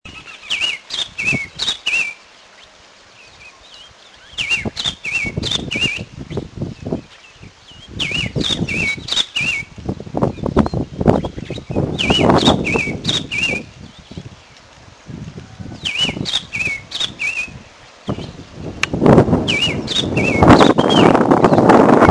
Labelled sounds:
Brown-backed Scrub Robin (Cercotrichas hartlaubi)
- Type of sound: song
- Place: Lake Muhazi, Gahini, Rwanda
- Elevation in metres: 1470
- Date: 2010-02-07 16:00